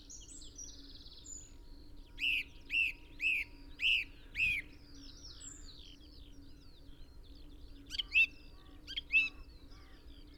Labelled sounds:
Song Thrush (Turdus philomelos)
- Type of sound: song